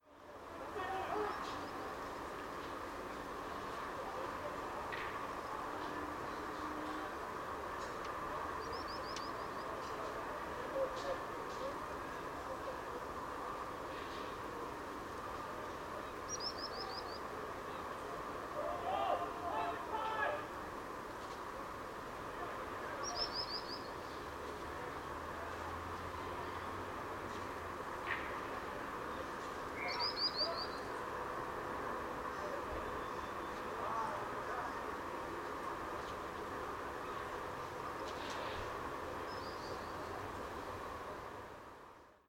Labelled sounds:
Common Sandpiper (Actitis hypoleucos)
- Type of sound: nocturnal flight call
- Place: Norwich, Norfolk, England, United Kingdom
- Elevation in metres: 10
- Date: 2021-08-23 21:10
- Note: Nocmig recording - with local football match in the background